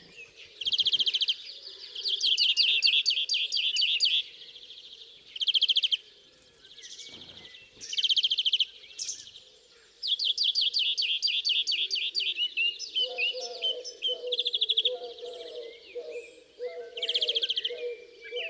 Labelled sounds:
European Greenfinch (Chloris chloris)